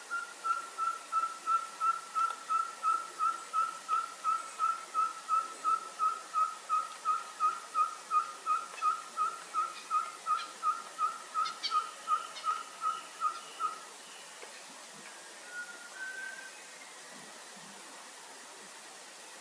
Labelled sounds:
Andean Pygmy Owl (Glaucidium jardinii)
- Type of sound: song